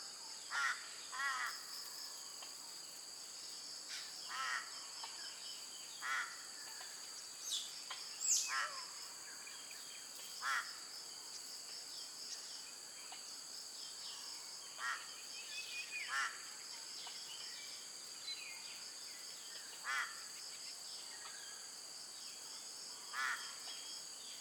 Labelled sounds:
Large-billed Crow (Corvus macrorhynchos)
- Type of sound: call
- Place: Kranji Marshes, Singapore
- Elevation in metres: 10
- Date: 2023-03-19 08:09